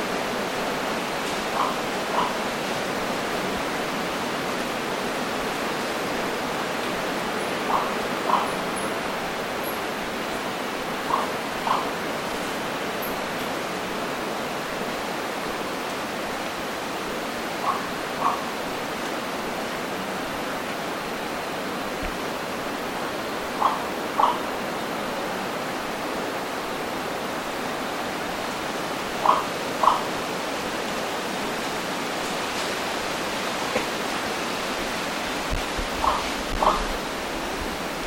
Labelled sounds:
Cinnabar Boobook (Ninox ios)
- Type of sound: song